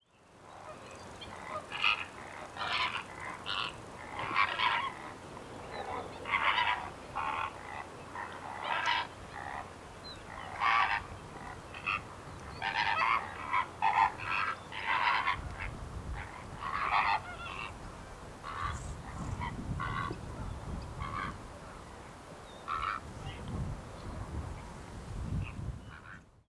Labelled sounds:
Greater Flamingo (Phoenicopterus roseus)
- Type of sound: flight call
- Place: Salinas da Ribeira do Almargem, Tavira, Faro, Portugal
- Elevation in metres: 0
- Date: 2020-09-27 19:26